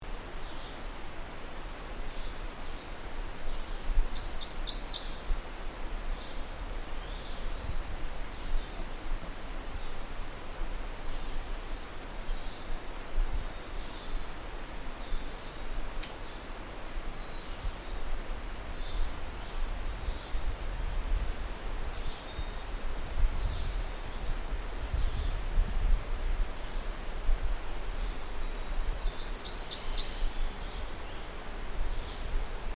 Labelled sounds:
Slate-throated Whitestart (Myioborus miniatus)
- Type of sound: song
- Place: Aguas Calientes, Cuzco, Peru
- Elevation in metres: 2040
- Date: 2011-11-15 9:30